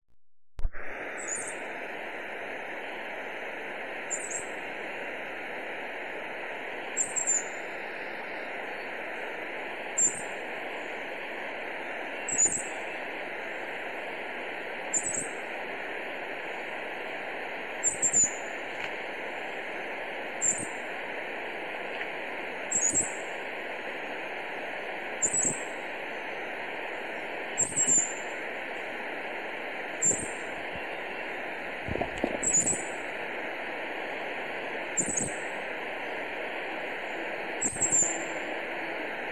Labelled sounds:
Wrenthrush (Zeledonia coronata)
- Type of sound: song
- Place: Los Quetzales Ecolodge, Chirique Province, Panama., Panama
- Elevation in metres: 2200
- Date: 2008-03-06 10:30